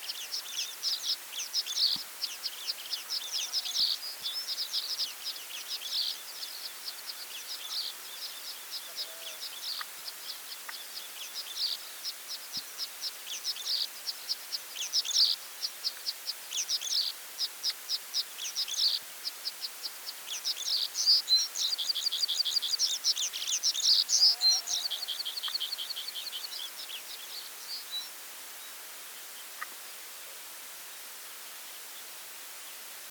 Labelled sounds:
Blyth's Pipit (Anthus godlewskii)
- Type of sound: song